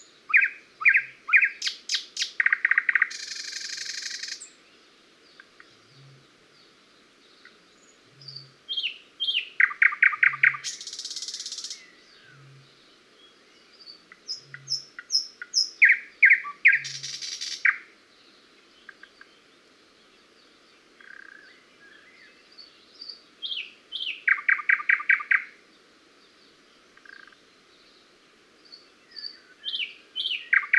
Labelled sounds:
Thrush Nightingale (Luscinia luscinia)
- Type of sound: song